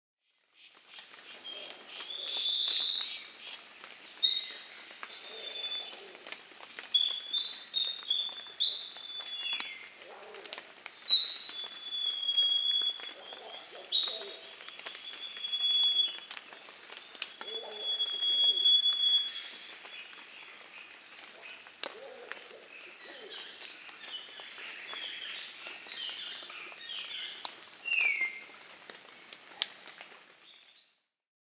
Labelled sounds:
Fernwren (Oreoscopus gutturalis)
- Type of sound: call, song
- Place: Mt Lewis, Atherton Tableland, Qld, Australia
- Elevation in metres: 1000
- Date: 2020-01-15 09:00